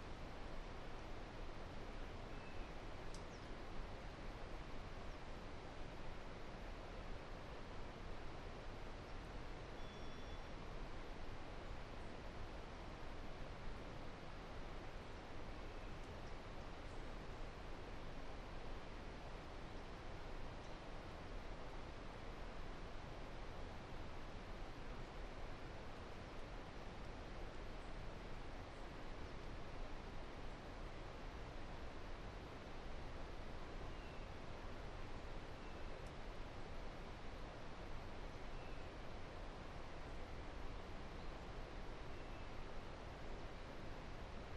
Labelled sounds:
White-eared Solitaire (Entomodestes leucotis)